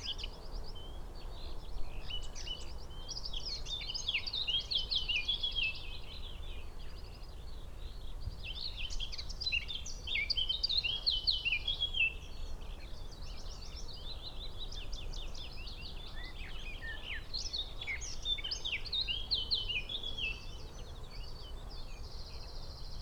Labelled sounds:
Eurasian Blackcap (Sylvia atricapilla)
- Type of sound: song